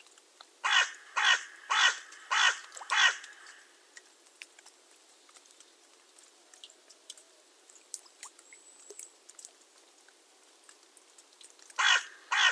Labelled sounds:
Hooded Crow (Corvus cornix)
- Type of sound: call